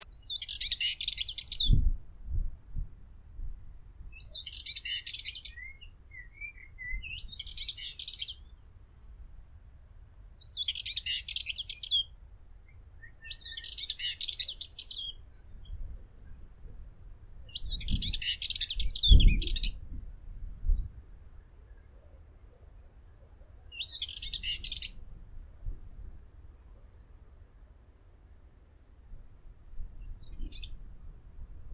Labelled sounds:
Sardinian Warbler (Curruca melanocephala)
- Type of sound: song
- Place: Narbolia, Provincia di Oristano, Sardegna, Italy
- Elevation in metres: 10
- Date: 2016-06-27 12:00